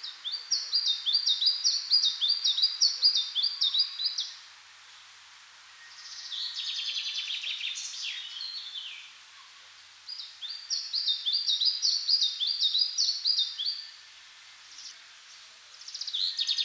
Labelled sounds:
Common Chiffchaff (Phylloscopus collybita)
- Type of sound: song